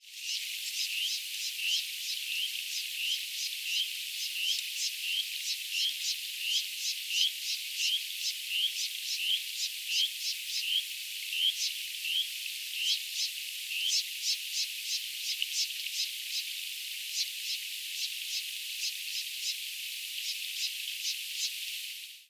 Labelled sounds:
Dusky Tapaculo (Scytalopus fuscus)
- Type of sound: alarm call
- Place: Quebrada Perro Muerto, Santiago, Región Metropolitana, Chile
- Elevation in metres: 1700
- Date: 2017-07-30 10:00